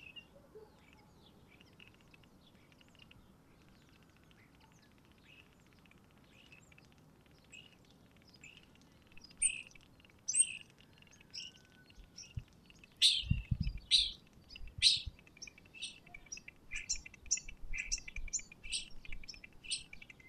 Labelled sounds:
Common Starling (Sturnus vulgaris)
- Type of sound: song